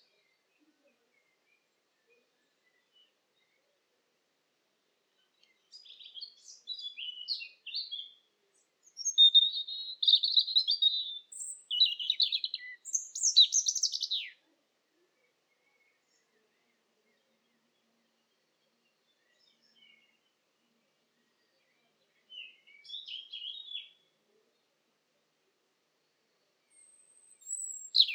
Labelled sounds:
European Robin (Erithacus rubecula)
- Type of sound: song